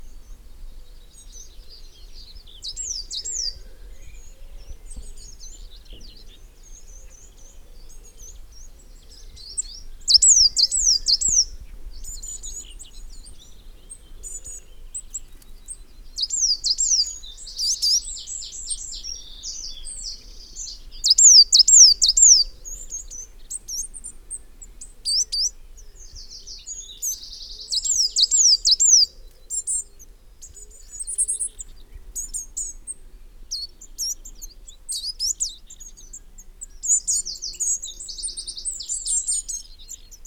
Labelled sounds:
Coal Tit (Periparus ater)
- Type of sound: call
- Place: Ryedale District (near Helperthorpe), North Yorkshire, England, United Kingdom
- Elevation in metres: 80
- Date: 2012-06-24 07:28
- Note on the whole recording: Coal tit calls ... not filtered ... parabolic ... two or more birds in contact with one another